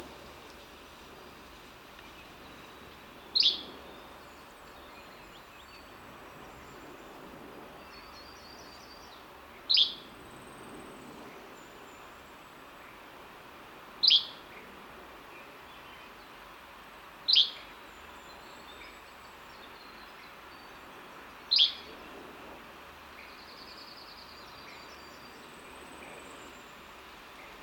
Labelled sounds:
Yellow-bellied Flycatcher (Empidonax flaviventris)
- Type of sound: song
- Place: along Turbine Access Road, Dixville, Coos County, New Hampshire, United States
- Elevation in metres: 440
- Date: 2021-06-17 05:00